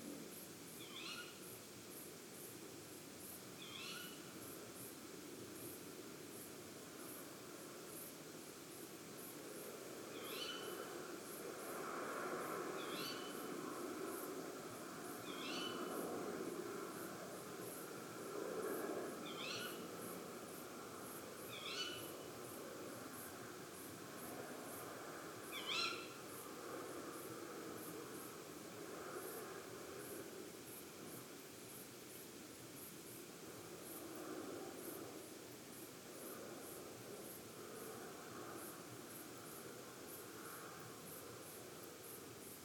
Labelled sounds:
Tawny Owl (Strix aluco)
- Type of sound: call